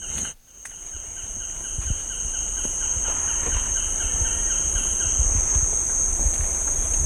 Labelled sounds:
Choco Tapaculo (Scytalopus chocoensis)
- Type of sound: song
- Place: Darien Cana, Panama
- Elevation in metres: 600
- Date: 1995-04-15 11:00
- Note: ID certainty 80%. (Archiv. tape 28 side B track 27 seq. A)